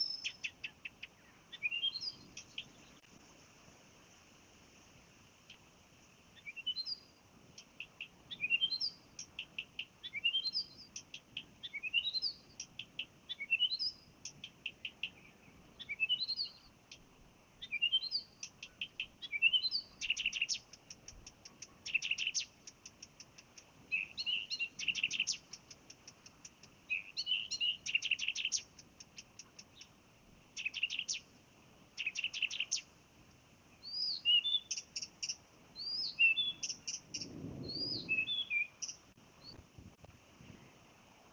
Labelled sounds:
Blyth's Reed Warbler (Acrocephalus dumetorum)
- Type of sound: song